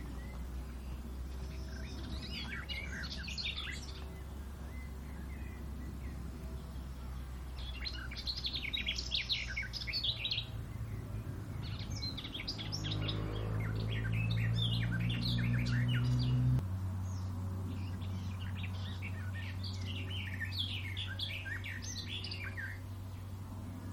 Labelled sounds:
Garden Warbler (Sylvia borin)
- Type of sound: song
- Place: Region Hannover (near Uetze), Niedersachsen, Germany
- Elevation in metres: 50
- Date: 2021-07-04 08:45